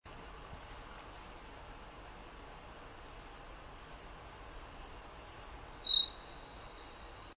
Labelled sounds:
White-rimmed Warbler (Myiothlypis leucoblephara)
- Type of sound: song
- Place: San Pedro, Misiónes, Argentina
- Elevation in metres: 550
- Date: 1984-10-16 08:00